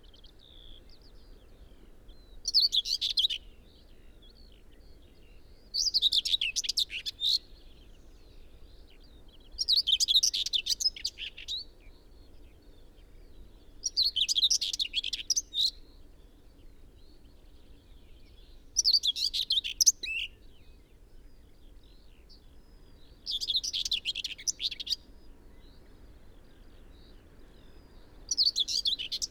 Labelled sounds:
Common Whitethroat (Curruca communis)
- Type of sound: song
- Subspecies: communis
- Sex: male
- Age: adult
- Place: Ryedale District (near West Lutton), North Yorkshire, England, United Kingdom
- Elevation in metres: 90
- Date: 2022-05-11 06:15